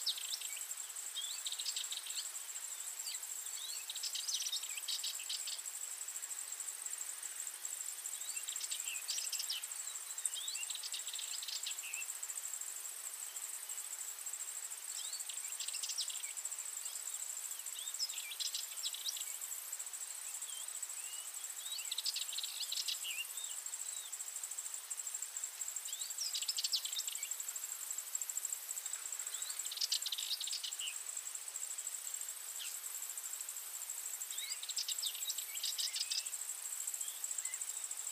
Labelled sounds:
Sardinian Warbler (Curruca melanocephala)